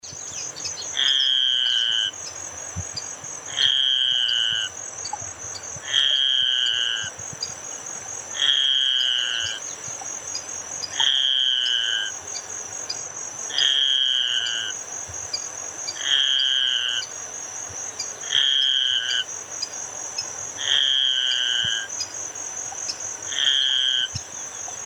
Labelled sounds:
Ocellated Crake (Micropygia schomburgkii)
- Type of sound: call
- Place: Patrocínio, Minas Gerais State, Brazil
- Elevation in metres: 950
- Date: 2011-03-06 16:00